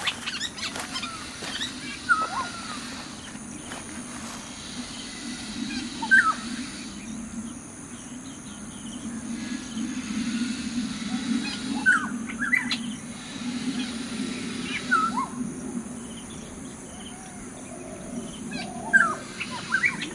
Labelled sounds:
Black-hooded Oriole (Oriolus xanthornus)
- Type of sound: call